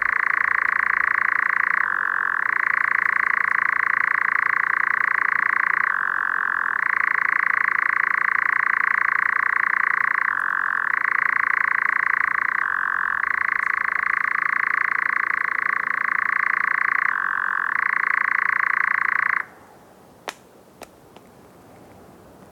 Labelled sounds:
European Nightjar (Caprimulgus europaeus)
- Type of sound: song